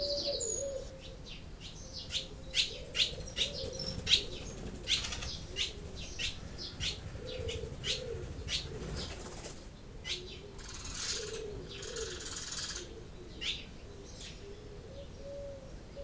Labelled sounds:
Barn Swallow (Hirundo rustica)
- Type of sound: call
- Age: juvenile
- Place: Ryedale District (near Helperthorpe), North Yorkshire, England, United Kingdom
- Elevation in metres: 80
- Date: 2014-06-26 05:42
- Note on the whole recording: Swallow call soundscape ... not filtered ... LS 11 integral mics ... recently fledged birds returning from 'circuits' of the locale ..?